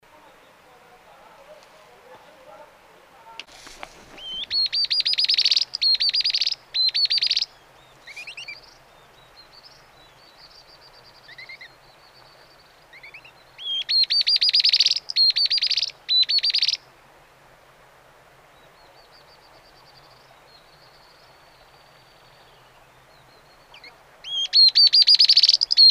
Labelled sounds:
Itatiaia Spinetail (Asthenes moreirae)
- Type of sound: song
- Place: Parque Nacional do Itatiaia, Brazil
- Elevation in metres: 2570
- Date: 2009-09-26 16:00
- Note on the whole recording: An adult singing in the sparse vegetation of a rocky outcrop. Spontaneous song